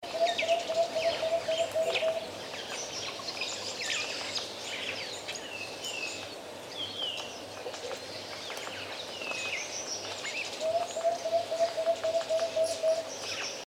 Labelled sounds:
Acacia Pied Barbet (Tricholaema leucomelas)
- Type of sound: call
- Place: Hoedspruit, South Africa
- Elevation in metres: 550
- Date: 2019-10-06 09:30